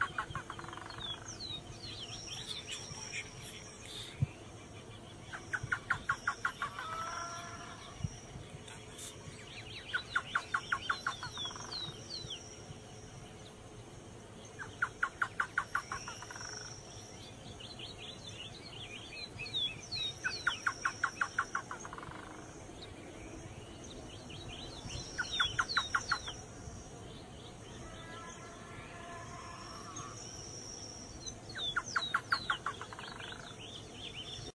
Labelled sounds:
Chotoy Spinetail (Schoeniophylax phryganophilus)
- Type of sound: call